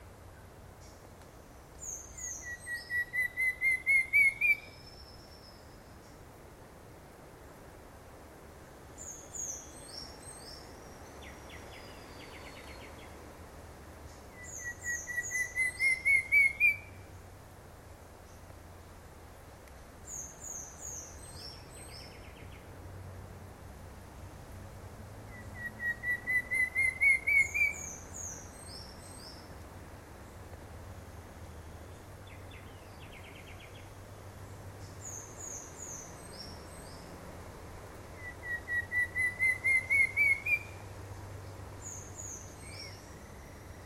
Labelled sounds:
Speckle-breasted Antpitta (Cryptopezus nattereri)
- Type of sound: song
- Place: KM85.3, RS-020 highway, near Sao Francisco do Paula, Rio Grande do Sul, Brazil
- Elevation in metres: 900
- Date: 2012-01-18 07:24
- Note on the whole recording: After playback. Distance to mic. 5m. Watched on horizontal branch 1.5m above ground. Different from others recorded on 17/01 and 18/01